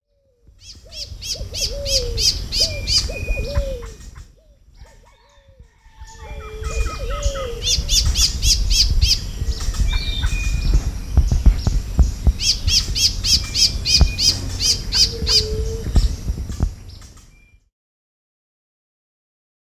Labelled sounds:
Lesser Greenlet (Pachysylvia decurtata)
- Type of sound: call
- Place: Bocana de Puriscal, San José, Costa Rica
- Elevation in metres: 650
- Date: 2019-04-05 10:00